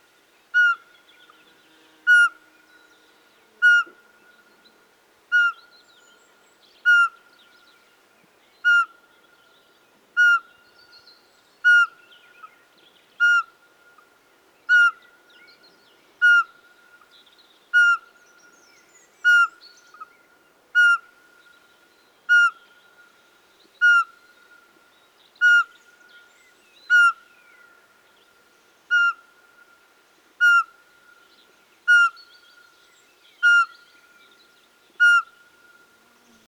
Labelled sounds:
Eurasian Pygmy Owl (Glaucidium passerinum)
- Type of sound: song